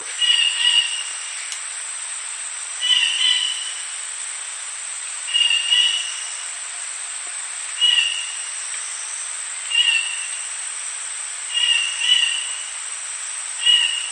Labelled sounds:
Sapphire-rumped Parrotlet (Touit purpuratus)
- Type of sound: call
- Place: Roura, sentier du Molokoï, French Guiana
- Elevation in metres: 110
- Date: 2017-07-27 16:30